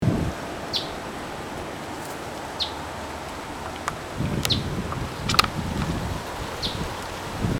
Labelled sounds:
Ruby-crowned Tanager (Tachyphonus coronatus)
- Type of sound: song
- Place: Serra Laurentino - Laurentino - Santa Catarina, Brazil
- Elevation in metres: 550
- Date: 2008-10-11 11:30